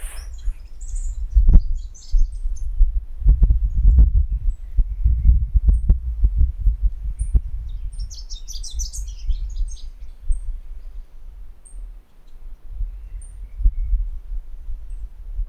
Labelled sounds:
Wilson's Warbler (Cardellina pusilla)
- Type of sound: masl approx song
- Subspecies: unknown
- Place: Savegre Valley, Costa Rica
- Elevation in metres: 2400
- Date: 2022-04-07 09:00